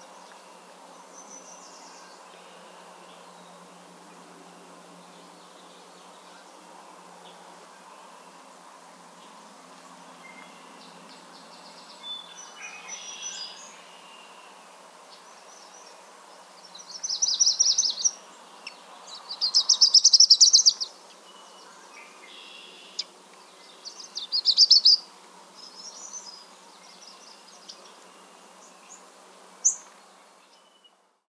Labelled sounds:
Wilson's Warbler (Cardellina pusilla)